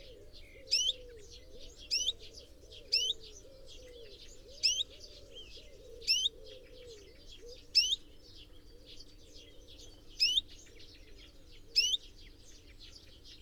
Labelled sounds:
Common Chiffchaff (Phylloscopus collybita)
- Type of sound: call